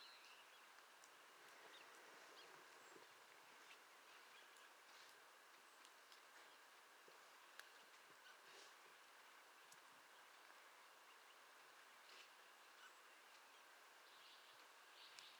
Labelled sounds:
Curve-billed Thrasher (Toxostoma curvirostre)